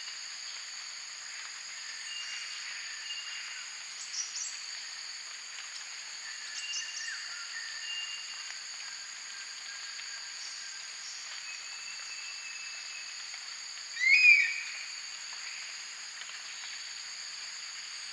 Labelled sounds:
Crested Serpent Eagle (Spilornis cheela)